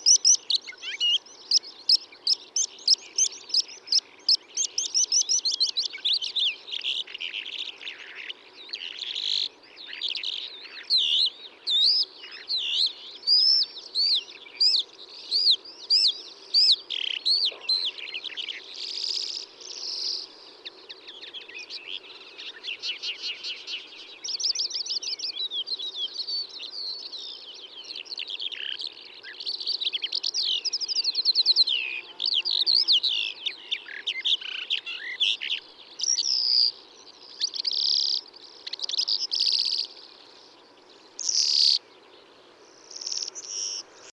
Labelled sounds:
Calandra Lark (Melanocorypha calandra)